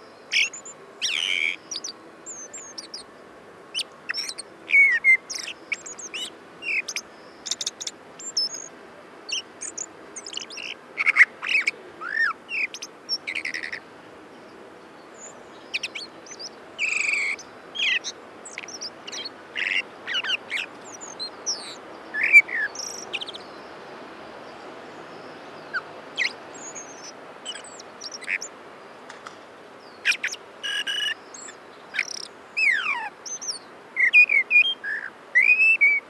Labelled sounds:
Common Blackbird (Turdus merula)
- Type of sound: sub-song